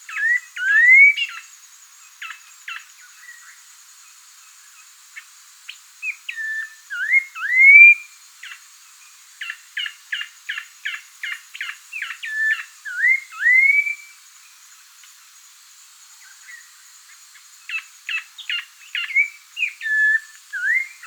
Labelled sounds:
Tanzanian Illadopsis (Illadopsis distans)